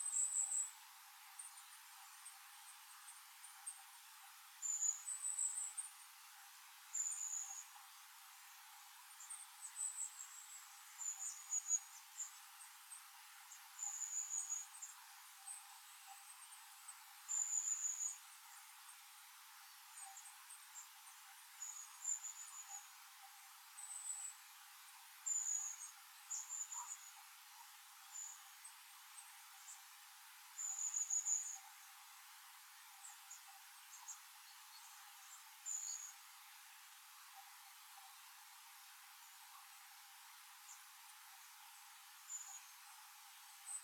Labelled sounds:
Long-tailed Tit (Aegithalos caudatus)
- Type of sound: call